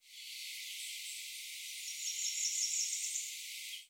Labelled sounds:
Blackburnian Warbler (Setophaga fusca)
- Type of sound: song
- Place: Verona (near Durhamville), Oneida County, New York, United States
- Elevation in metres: 130
- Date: 2019-06-19 12:30
- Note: Singing deep in evergreen portion of dense forest in upstate New York Blackburnian Warbler-ish finish, but higher pitched ending is drawn out Several birds (presumably, based on location) were singing a similar song in the vicinity Distant recording, so call heavily processed with bandpass filtering then amplification